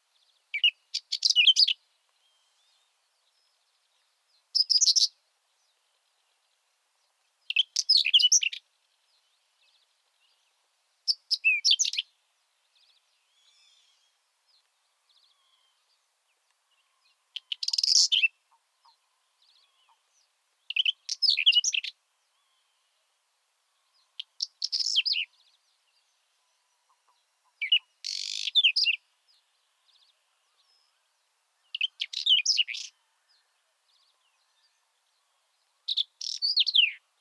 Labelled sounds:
Whinchat (Saxicola rubetra)
- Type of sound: song